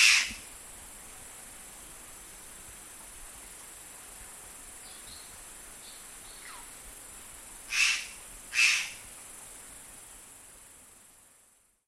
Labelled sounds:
White-throated Magpie-Jay (Calocitta formosa)
- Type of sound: call